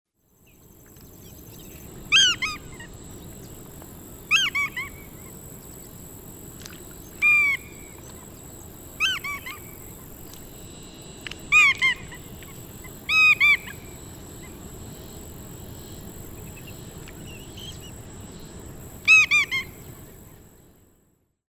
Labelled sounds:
Willet (Tringa semipalmata)
- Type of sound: flight calls
- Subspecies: inornata
- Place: Manabí: Pedernales, Ecuador
- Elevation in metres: 30